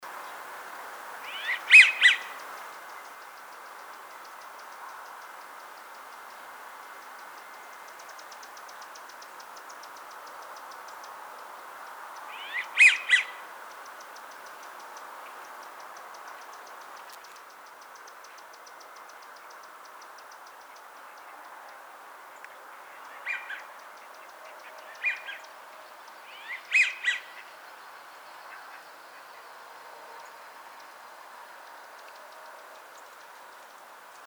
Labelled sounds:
American Wigeon (Mareca americana)
- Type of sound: call
- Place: Sweetwater Wetlands, Pima County, Arizona, United States
- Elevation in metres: 700
- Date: 2017-12-24 09:58